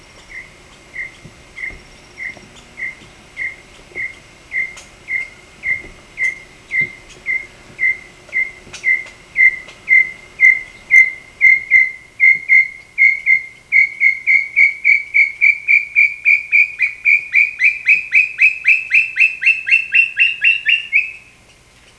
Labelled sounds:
Brown Tinamou (Crypturellus obsoletus)
- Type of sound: song
- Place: Picinguaba, Ubatuba, São Paulo State, Brazil
- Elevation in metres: 10